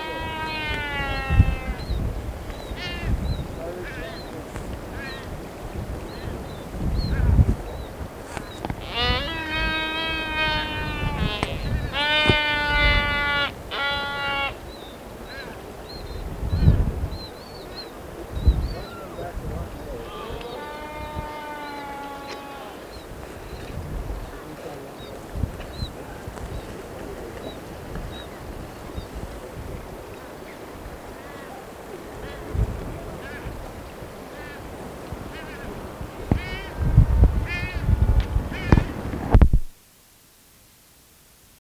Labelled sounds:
Black-browed Albatross (Thalassarche melanophris)
- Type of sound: call